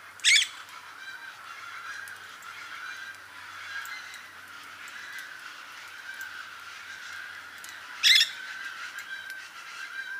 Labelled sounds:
Green Parakeet (Psittacara holochlorus)